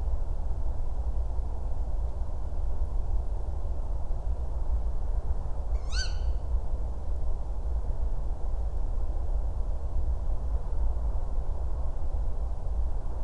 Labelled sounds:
Tawny Owl (Strix aluco)
- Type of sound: call